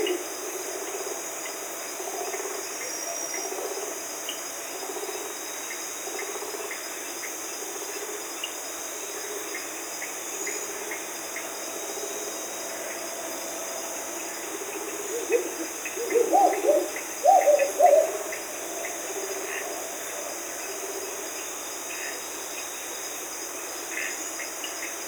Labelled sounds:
African Wood Owl (Strix woodfordii)